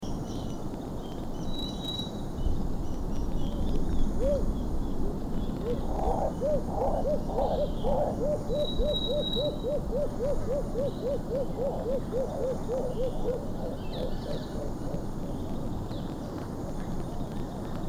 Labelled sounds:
Palau Flycatcher (Myiagra erythrops)
- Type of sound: song
- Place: Ngarmeduu Bay Conservation Area, Koror, Palau
- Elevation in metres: 10
- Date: 1993-07-14 08:25